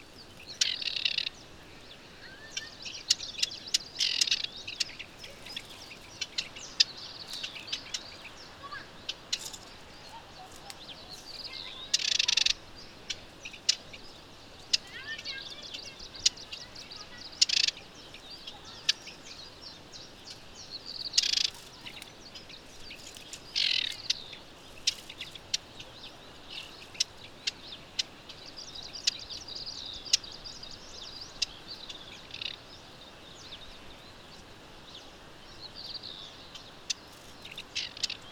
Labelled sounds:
Lesser Whitethroat (Curruca curruca)